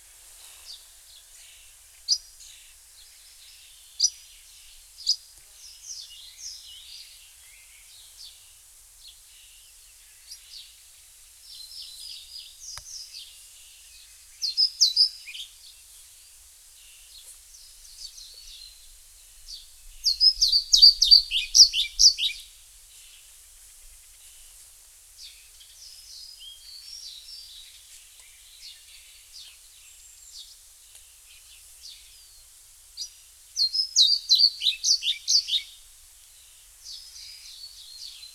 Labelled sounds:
European Pied Flycatcher (Ficedula hypoleuca)
- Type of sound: song